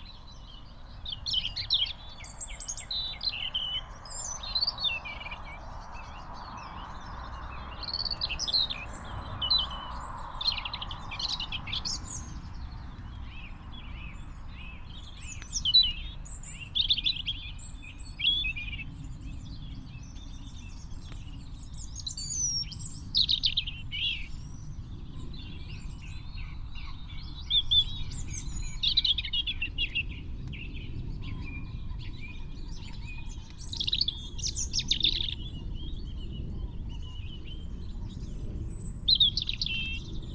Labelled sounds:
European Robin (Erithacus rubecula)
- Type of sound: song